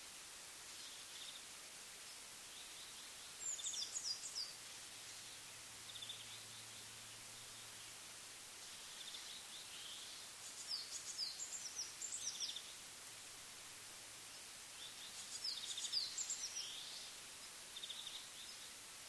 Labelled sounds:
Eurasian Blue Tit (Cyanistes caeruleus)
- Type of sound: song